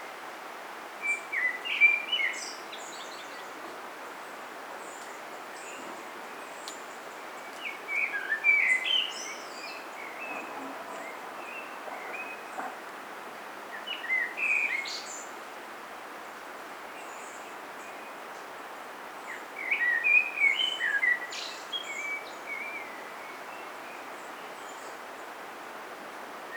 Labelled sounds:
Common Blackbird (Turdus merula)
- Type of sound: song